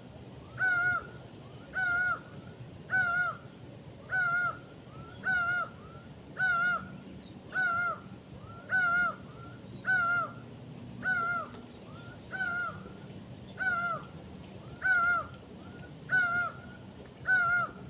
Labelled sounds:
Laughing Falcon (Herpetotheres cachinnans)
- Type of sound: song